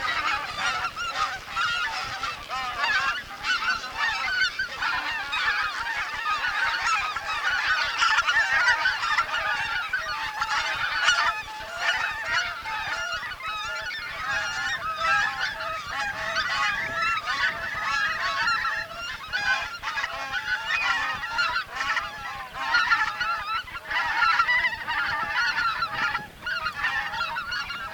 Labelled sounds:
Greater White-fronted Goose (Anser albifrons)